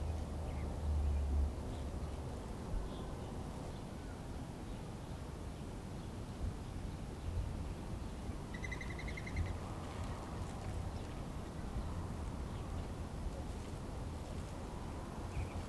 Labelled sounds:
Mourning Dove (Zenaida macroura)
- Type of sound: Wing noise
- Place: Cut Bank, Glacier County, Montana, United States
- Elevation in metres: 1100
- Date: 2016-05-29 19:12